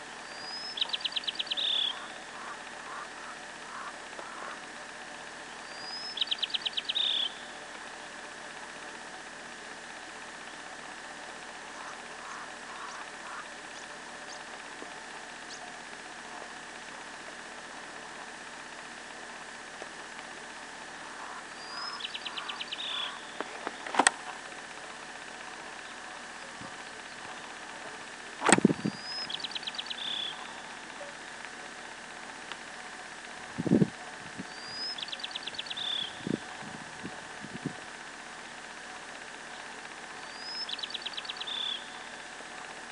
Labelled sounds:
African Rock Pipit (Anthus crenatus)
- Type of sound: song
- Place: Semongkong Waterfall area, Lesotho
- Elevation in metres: 2300
- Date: 2007-11-06 07:00